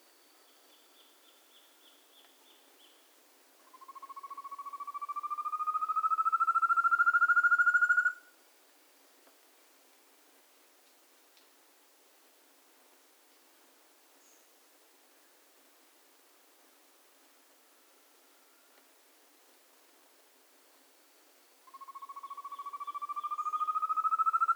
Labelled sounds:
Rufous-tailed Antthrush (Chamaeza ruficauda)
- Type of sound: song